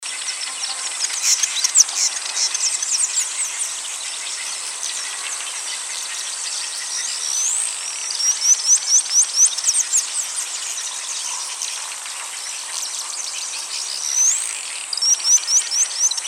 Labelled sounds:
Eastern Golden Weaver (Ploceus subaureus)
- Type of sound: call, song
- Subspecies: aureoflavus
- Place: Makindu (Hunter's Lodge), Kenya
- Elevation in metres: 950
- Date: 2018-11-30 11:45
- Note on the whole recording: Calling near nests at a colony